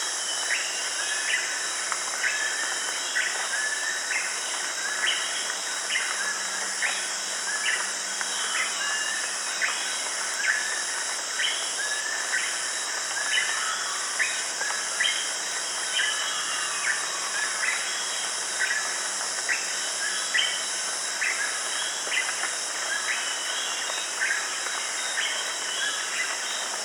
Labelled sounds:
Rufous-collared Kingfisher (Actenoides concretus)
- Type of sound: dawn song
- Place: Panti Bird Sanctuary, Johor, Malaysia
- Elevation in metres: 10
- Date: 2023-06-11 07:00